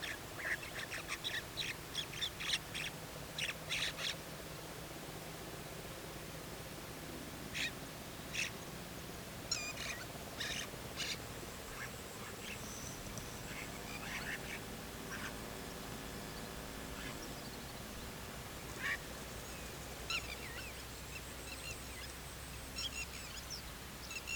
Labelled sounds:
Bank Myna (Acridotheres ginginianus)
- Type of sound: song